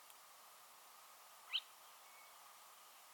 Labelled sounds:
Spotted Crake (Porzana porzana)
- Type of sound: nocturnal flight call
- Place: Coulaines, Sarthe, Pays de la Loire, France
- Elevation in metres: 50
- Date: 2020-03-21 04:30